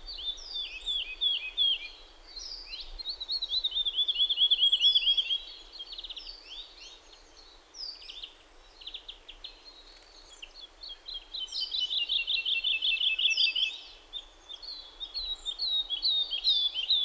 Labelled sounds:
Woodlark (Lullula arborea)
- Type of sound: song